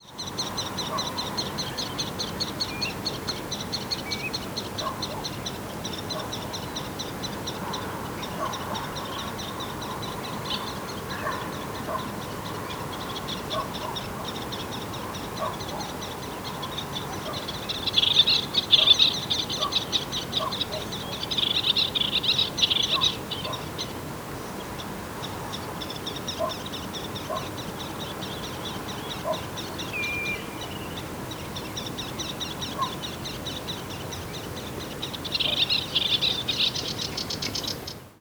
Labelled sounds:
Little Tern (Sternula albifrons)
- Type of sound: call
- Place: Luz de Tavira (near Moncarapacho), Tavira, Faro District, Portugal
- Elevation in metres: 0
- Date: 2023-08-25 08:51